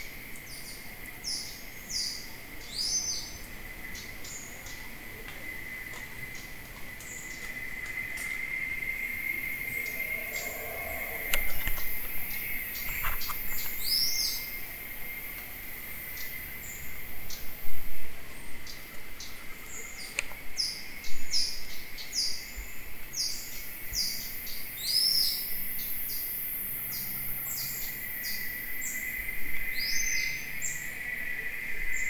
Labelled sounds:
Double-toothed Kite (Harpagus bidentatus)
- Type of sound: call